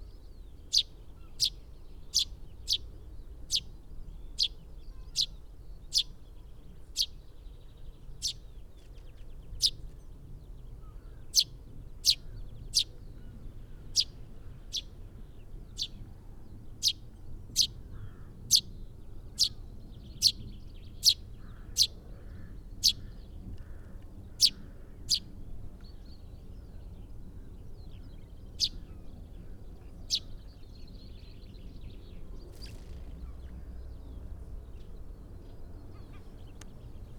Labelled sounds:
Eurasian Tree Sparrow (Passer montanus)
- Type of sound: call